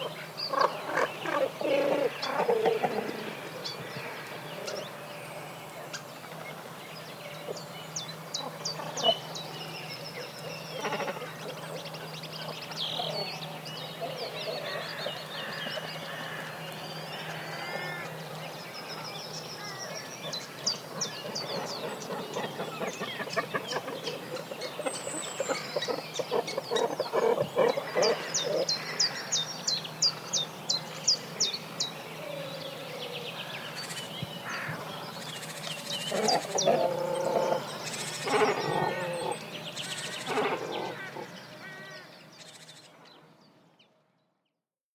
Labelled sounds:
Great Cormorant (Phalacrocorax carbo)
- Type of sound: call